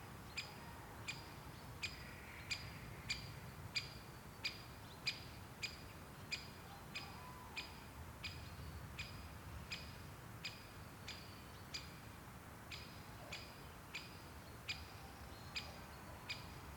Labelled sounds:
Great Spotted Woodpecker (Dendrocopos major)
- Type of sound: call